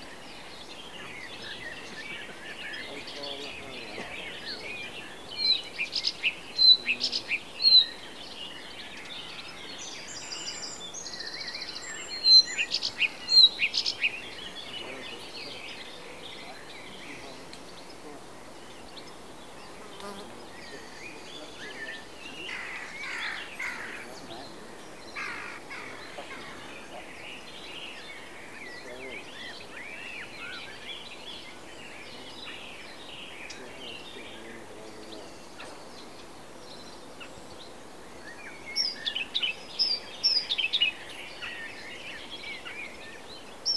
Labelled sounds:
Blyth's Reed Warbler (Acrocephalus dumetorum)